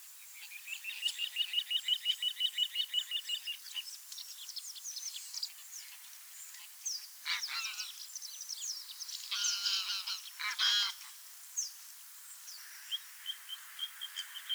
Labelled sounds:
Little Ringed Plover (Charadrius dubius)